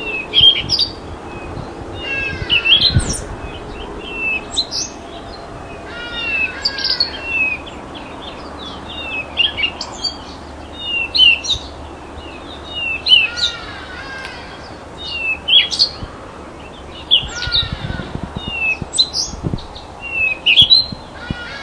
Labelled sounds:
Cape Robin-Chat (Cossypha caffra)